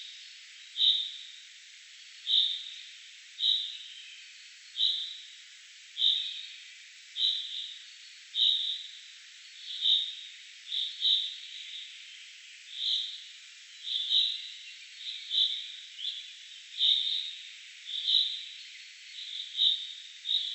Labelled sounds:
Common Chaffinch (Fringilla coelebs)